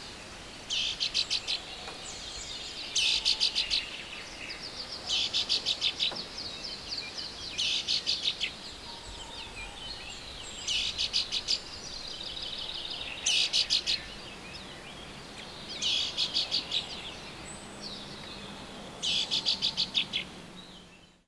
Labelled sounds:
Common Chaffinch (Fringilla coelebs)
- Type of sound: call